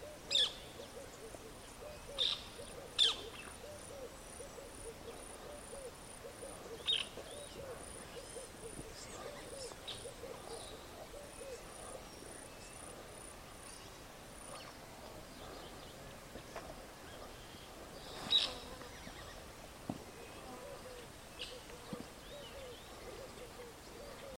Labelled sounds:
Rose-ringed Parakeet (Psittacula krameri)
- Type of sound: call